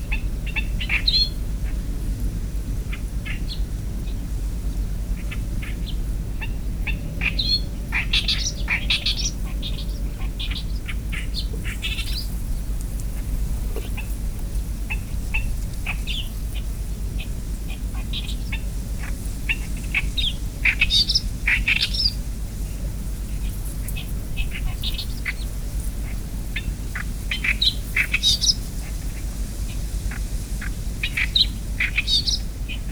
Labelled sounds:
Clamorous Reed Warbler (Acrocephalus stentoreus)
- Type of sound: song